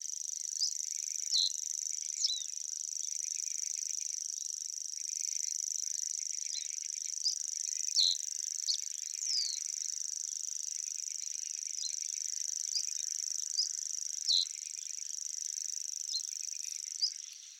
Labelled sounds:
Common Grasshopper Warbler (Locustella naevia)
- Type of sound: song
- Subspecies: naevia
- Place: Neeracherried ZH, Switzerland
- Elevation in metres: 409
- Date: 2010-06-05 05:00